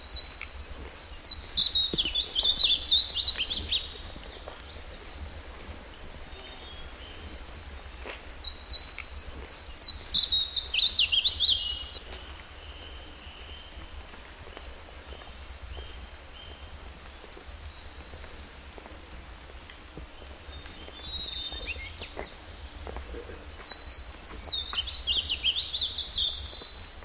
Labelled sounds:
Turquoise Flycatcher (Eumyias panayensis)
- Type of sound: song
- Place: Lore Lindu National Park, Sulawesi, Indonesia
- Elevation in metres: 1900
- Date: 2013-09-28 15:00